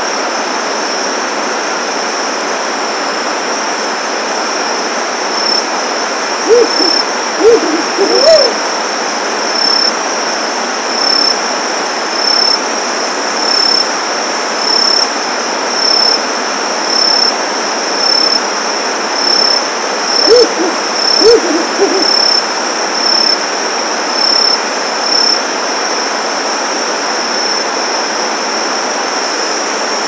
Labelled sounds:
African Wood Owl (Strix woodfordii)
- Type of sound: song